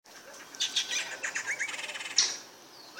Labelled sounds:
Black-headed Saltator (Saltator atriceps)
- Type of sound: call
- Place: Santa Rita de Copán, Honduras
- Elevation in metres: 650
- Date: 2014-10-15 06:30